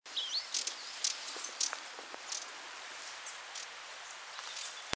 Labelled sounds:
Glittering-bellied Emerald (Chlorostilbon lucidus)
- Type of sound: call
- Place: Chilon cattle tank, SW of Comarapa, Santa Cruz dept., Bolivia
- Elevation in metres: 1600
- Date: 2012-09-12 14:00
- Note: Natural calls from a male as it foraged at a flowering tree, then flew off